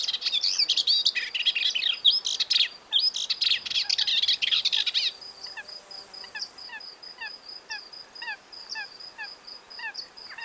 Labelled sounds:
Melodious Warbler (Hippolais polyglotta)
- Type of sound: song